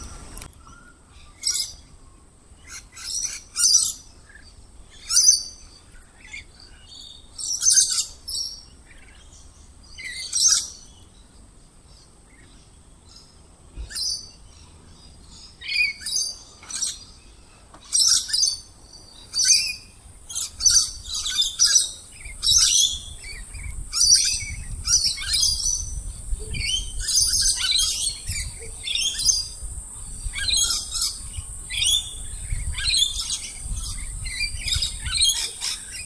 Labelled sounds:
Scaly-breasted Lorikeet (Trichoglossus chlorolepidotus)
- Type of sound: call
- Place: Australia Toohey Forest, Brisbane, Australia
- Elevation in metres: 60
- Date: 2009-02-11